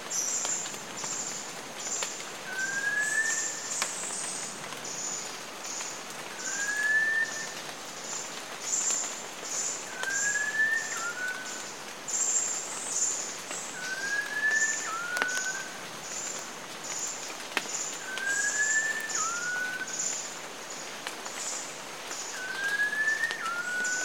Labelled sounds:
Large Wren-Babbler (Turdinus macrodactylus)
- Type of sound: song